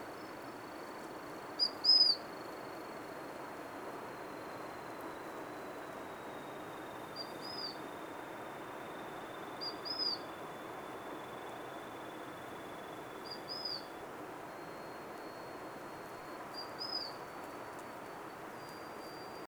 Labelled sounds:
Taiwan Fulvetta (Fulvetta formosana)
- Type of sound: song